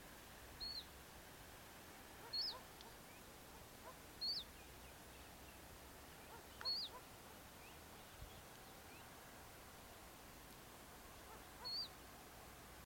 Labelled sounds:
Common Chiffchaff (Phylloscopus collybita)
- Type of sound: call
- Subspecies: abietinus
- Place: Riyadh, Riyadh Province, Saudi Arabia
- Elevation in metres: 480
- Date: 2020-12-11 07:30